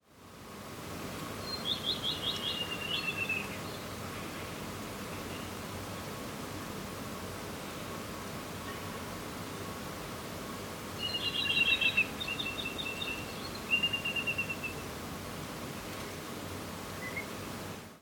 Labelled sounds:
Eurasian Whimbrel (Numenius phaeopus)
- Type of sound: nocturnal flight call
- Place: Kisa Kulla (near Kisa), Kinda Municipality, Östergötlands län, Sweden
- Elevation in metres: 130
- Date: 2022-05-05 03:30